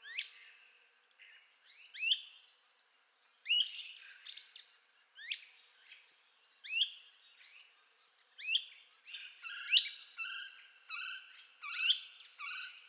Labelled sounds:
Nutting's Flycatcher (Myiarchus nuttingi)
- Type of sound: dawn song